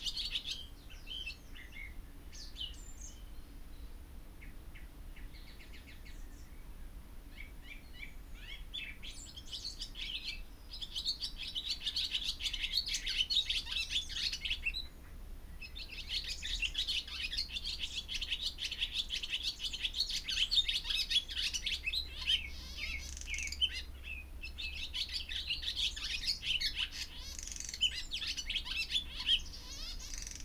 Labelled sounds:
Barn Swallow (Hirundo rustica)
- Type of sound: song